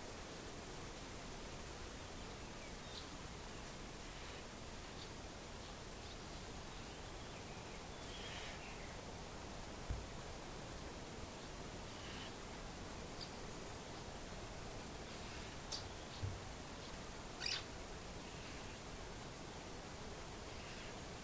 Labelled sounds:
Eurasian Crag Martin (Ptyonoprogne rupestris)